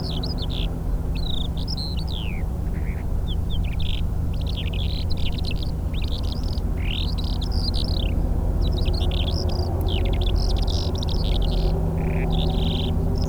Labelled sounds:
Calandra Lark (Melanocorypha calandra)
- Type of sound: song